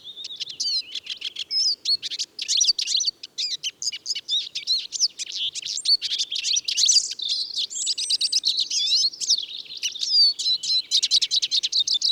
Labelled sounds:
Eurasian Siskin (Spinus spinus)
- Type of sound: song
- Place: Iivaara, Kuusamo, Finland
- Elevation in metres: 380
- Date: 2008-06-07 04:25